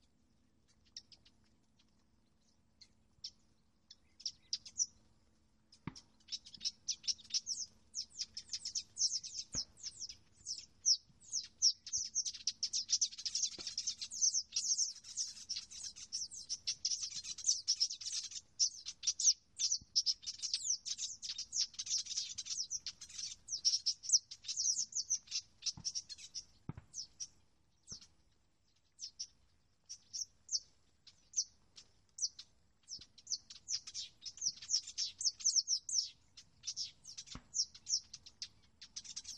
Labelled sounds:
Black-headed Weaver (Ploceus melanocephalus)